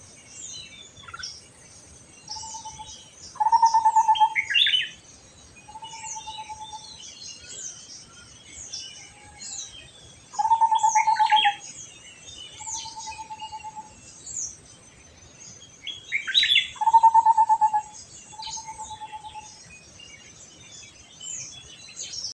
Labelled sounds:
Indian Scimitar Babbler (Pomatorhinus horsfieldii)
- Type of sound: call